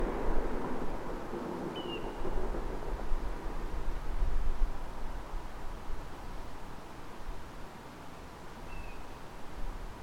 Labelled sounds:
European Golden Plover (Pluvialis apricaria)
- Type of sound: nocturnal flight call
- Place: Great Britain (near London), Greater London, England, United Kingdom
- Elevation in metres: 70
- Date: 2020-12-05 21:10